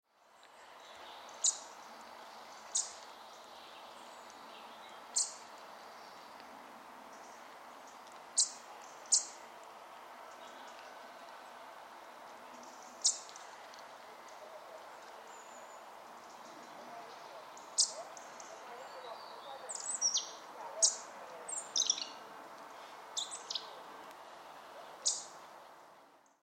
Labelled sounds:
European Robin (Erithacus rubecula)
- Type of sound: call
- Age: adult
- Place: Xinzo, Brión, A Coruña, Galicia, Spain
- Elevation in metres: 100
- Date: 2022-09-25 10:00
- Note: HPF 1200 Hz